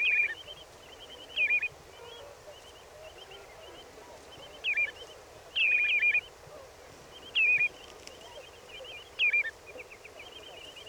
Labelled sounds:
Terek Sandpiper (Xenus cinereus)
- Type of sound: flight call